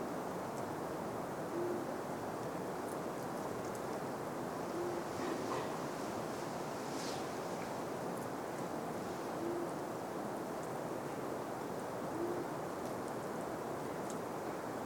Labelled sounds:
Long-eared Owl (Asio otus)
- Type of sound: song